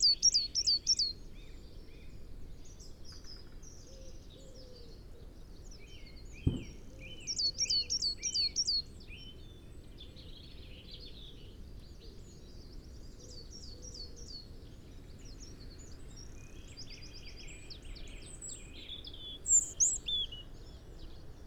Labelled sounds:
Coal Tit (Periparus ater)
- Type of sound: call